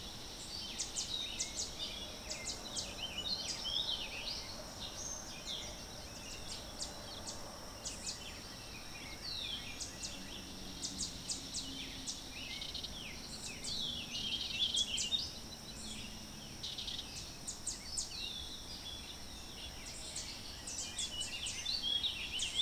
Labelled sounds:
American Yellow Warbler (Setophaga aestiva)
- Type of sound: begging call